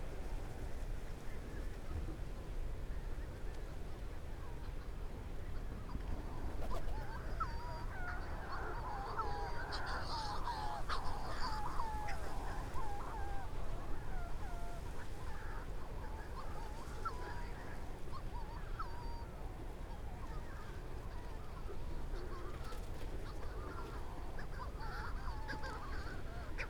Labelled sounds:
Manx Shearwater (Puffinus puffinus)